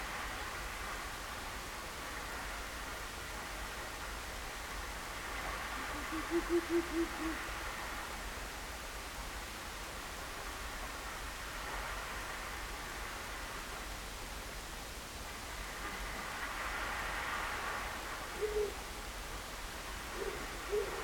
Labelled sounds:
Ural Owl (Strix uralensis)
- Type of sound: song